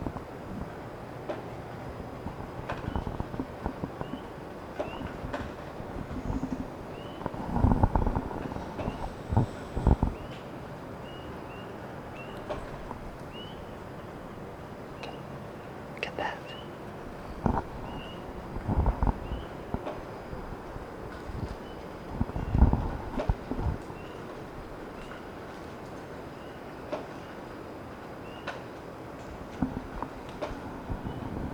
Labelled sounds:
Swainson's Thrush (Catharus ustulatus)
- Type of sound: nocturnal flight call
- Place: Houston, Harris County, Texas, United States
- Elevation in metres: 20
- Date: 2020-04-18 22:30